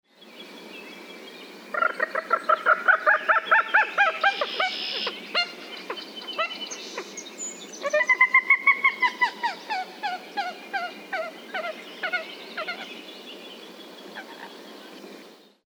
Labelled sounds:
Common Gallinule (Gallinula galeata)
- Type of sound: song
- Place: Baie-du-Febvre, Nicolet-Yamaska, Québec, Canada
- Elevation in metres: 10
- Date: 2014-05-31 06:22
- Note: Two individuals. Habitat: marsh, young deciduous forest, bushes